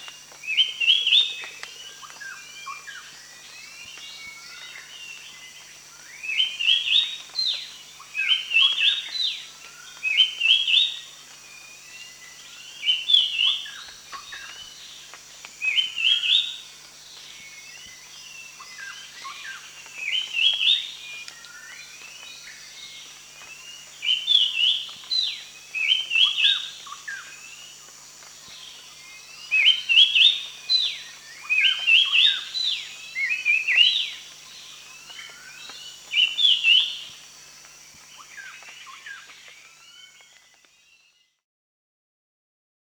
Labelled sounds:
White-chested Babbler (Pellorneum rostratum)
- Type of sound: song